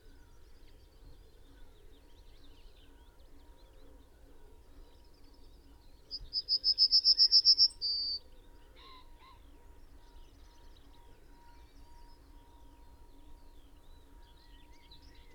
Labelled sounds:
Yellowhammer (Emberiza citrinella)
- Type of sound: song